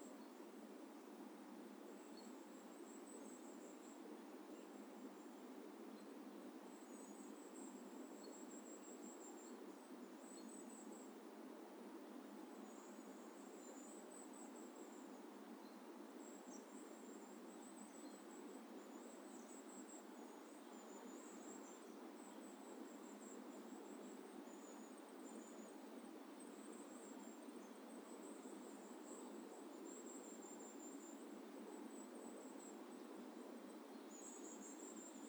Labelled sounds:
Long-tailed Tit (Aegithalos caudatus)